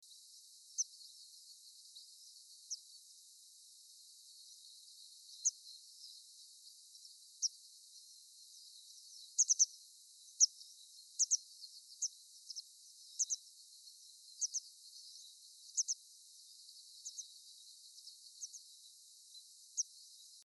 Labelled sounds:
Grey Wagtail (Motacilla cinerea)
- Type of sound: flight call
- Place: Lommel, Limburg, Vlaams Gewest, Belgium
- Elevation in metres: 50
- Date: 2017-10-16 10:00